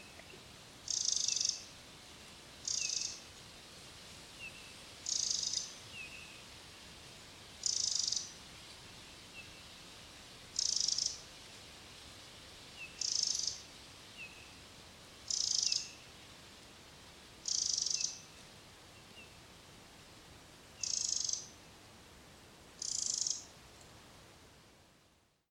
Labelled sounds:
Eurasian Wren (Troglodytes troglodytes)
- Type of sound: call